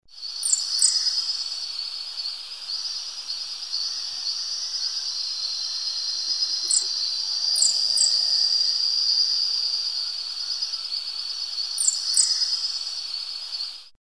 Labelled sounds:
Golden-winged Manakin (Masius chrysopterus)
- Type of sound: call
- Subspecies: coronulatus
- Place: El Oro: upper Buenaventura reserve, Ecuador
- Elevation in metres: 950
- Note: Moore et al. 2013: Bird Sounds of Ecuador DVD. A male and a female-colored bird